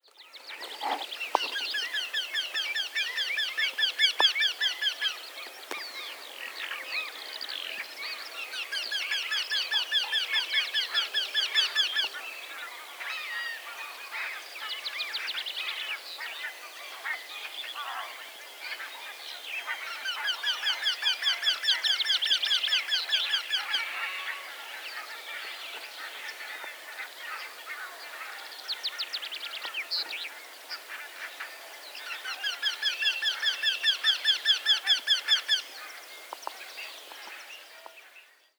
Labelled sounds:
Eurasian Wryneck (Jynx torquilla)
- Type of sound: song
- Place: Haeska, Matsalu National Park, Estonia
- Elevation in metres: 0
- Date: 2019-04-21 06:25